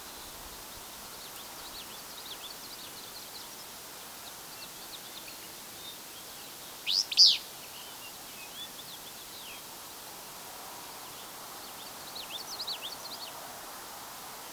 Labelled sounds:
Willow Flycatcher (Empidonax traillii)